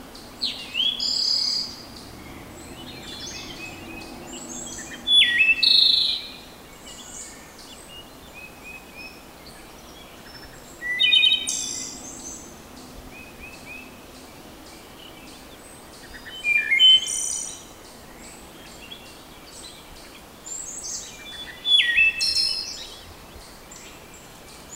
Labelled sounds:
Wood Thrush (Hylocichla mustelina)
- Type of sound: song